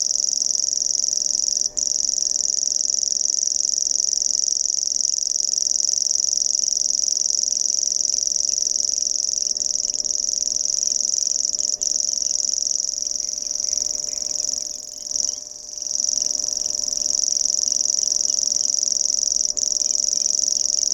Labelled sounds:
Common Grasshopper Warbler (Locustella naevia)
- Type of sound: song